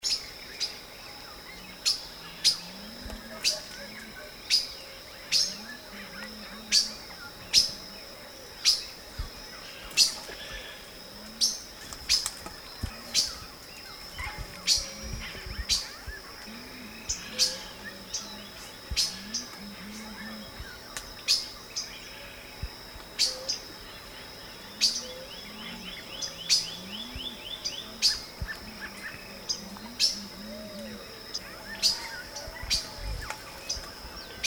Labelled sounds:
Northern Waterthrush (Parkesia noveboracensis)
- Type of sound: song
- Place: Puerto Lopez, Meta, Colombia
- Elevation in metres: 170
- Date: 2013-03-05 09:00